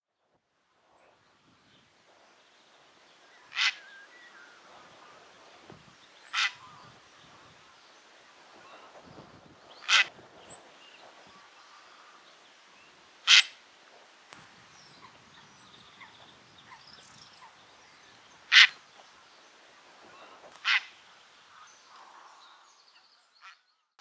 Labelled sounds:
Purple Heron (Ardea purpurea)
- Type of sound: flight call
- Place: Kampen, Kampen, Overijssel, Netherlands
- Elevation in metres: 0
- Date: 2019-07-08 05:41